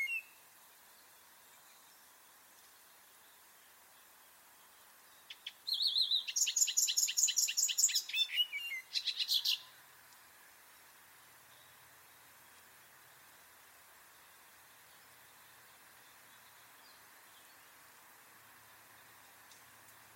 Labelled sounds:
Icterine Warbler (Hippolais icterina)
- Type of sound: song